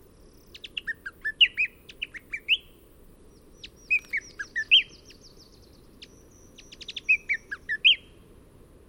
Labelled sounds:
Archbold's Newtonia (Newtonia archboldi)
- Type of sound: song
- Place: Andohahela National Park, Mangatsiaka area, Madagascar
- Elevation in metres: 80
- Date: 2017-11-23 07:00